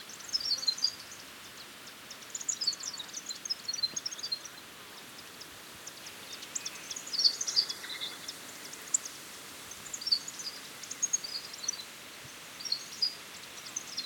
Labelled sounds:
Yellow-rumped Thornbill (Acanthiza chrysorrhoa)
- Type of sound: call, song
- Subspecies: leighi
- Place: Capertee Valley, NSW, Australia
- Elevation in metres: 400
- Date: 2013-08-31 11:00